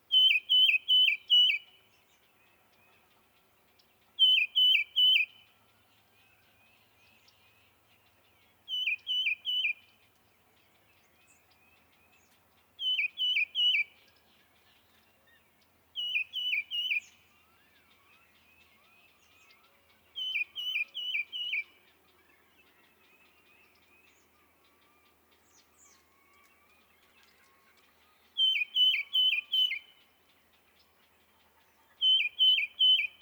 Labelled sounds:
Tufted Titmouse (Baeolophus bicolor)